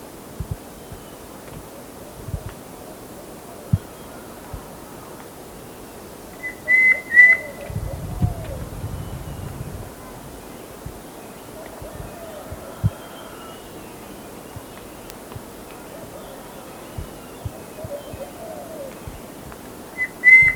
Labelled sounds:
Yellow-breasted Antpitta (Grallaria flavotincta)
- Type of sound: song